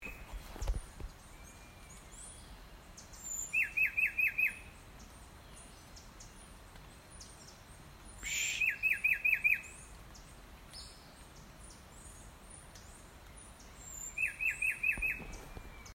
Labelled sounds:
White-breasted Wood Wren (Henicorhina leucosticta)
- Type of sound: song, subsong
- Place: Mera, Mera, Provincia de Pastaza, Ecuador
- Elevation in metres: 1200
- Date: 2019-10-28 10:30
- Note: primary foothill forrest border